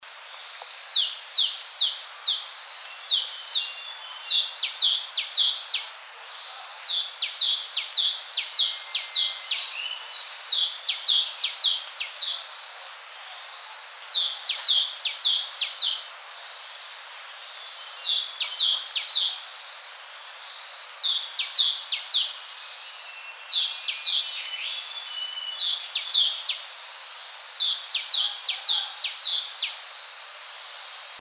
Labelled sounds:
Yellow-bellied Tit (Pardaliparus venustulus)
- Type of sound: song
- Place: Emei Shan National Park, Sichuan, China
- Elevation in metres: 1050
- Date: 2006-05-06 16:15